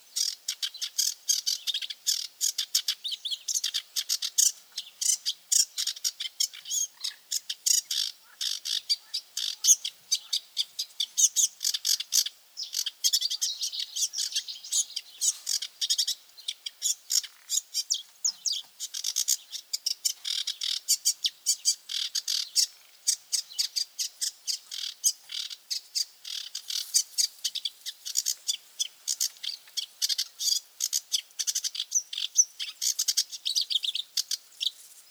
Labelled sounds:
Sedge Warbler (Acrocephalus schoenobaenus)
- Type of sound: song